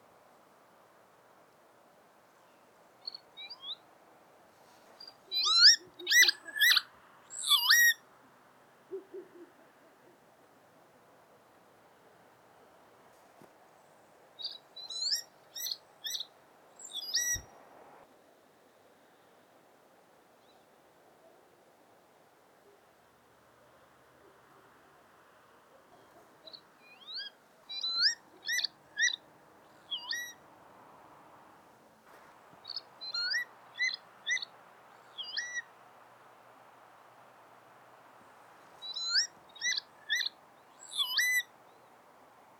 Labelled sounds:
Northern Lapwing (Vanellus vanellus)